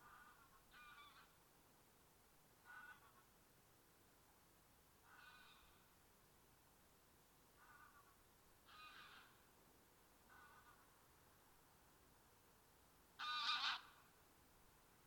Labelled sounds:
Greylag Goose (Anser anser)
- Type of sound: nocturnal flight call